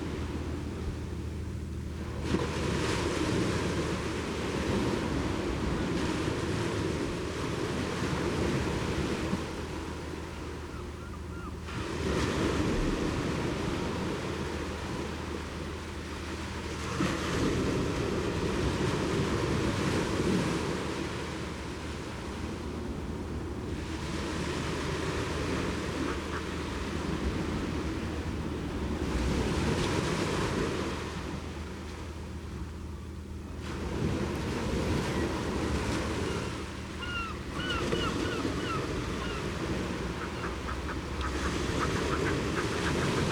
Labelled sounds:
Northern Fulmar (Fulmarus glacialis)
- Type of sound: call